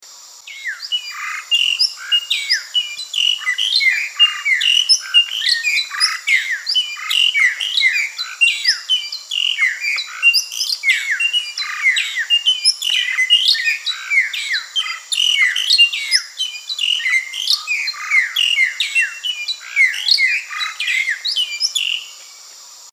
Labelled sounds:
Long-tailed Starling (Aplonis magna)
- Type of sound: song
- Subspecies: magna
- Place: Biak Island, Indonesia
- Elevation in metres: 30
- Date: 2009-07-20